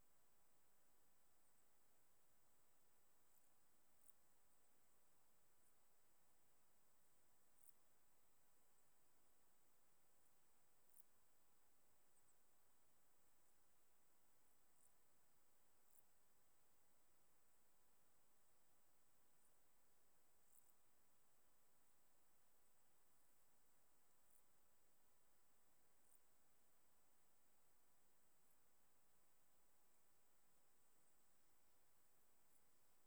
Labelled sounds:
Stal's Saddle Bush-cricket (Lluciapomaresius stalii)
- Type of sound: calling song